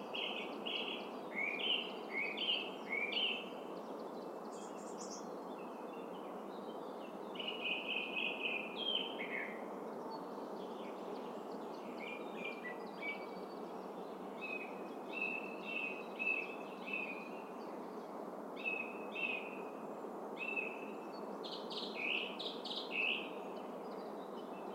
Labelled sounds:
Song Thrush (Turdus philomelos)
- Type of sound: song